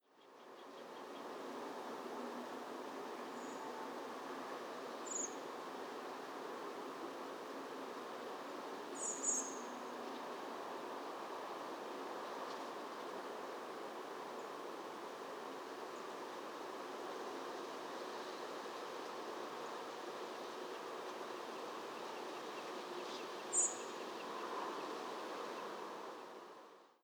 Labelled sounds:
Common Blackbird (Turdus merula)
- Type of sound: nocturnal flight call
- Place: Bielefeld, North Rhine-Westphalia, Germany
- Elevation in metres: 110
- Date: 2020-10-14 00:00